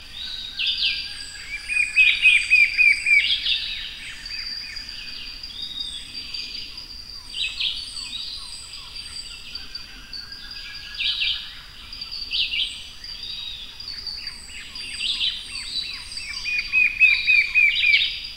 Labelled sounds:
Fringe-backed Fire-eye (Pyriglena atra)
- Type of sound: song
- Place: Crasto forest, Sergipe, Brazil
- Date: 2004-02-03 06:00
- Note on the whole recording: ID certainty 100%. (Archiv. tape 305 side B track 49 seq. A)